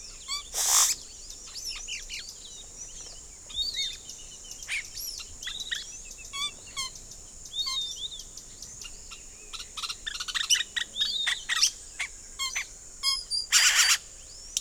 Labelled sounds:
Yellow-rumped Cacique (Cacicus cela)